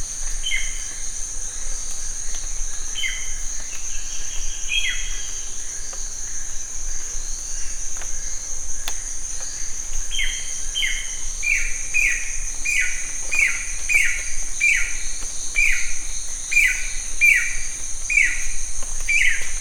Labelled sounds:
Scarlet-rumped Cacique (Cacicus microrhynchus)
- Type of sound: song